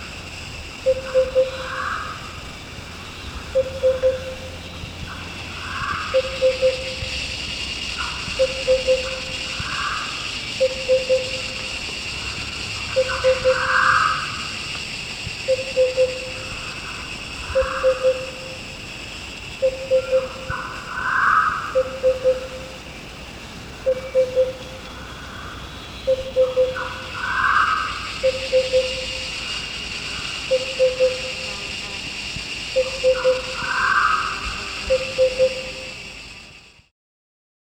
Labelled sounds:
Sunda Cuckoo (Cuculus lepidus)
- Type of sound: song